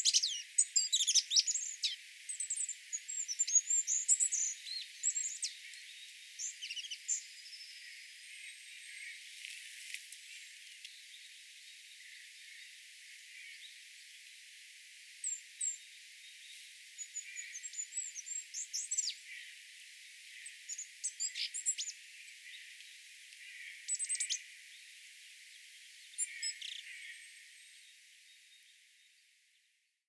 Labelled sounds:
Goldcrest (Regulus regulus)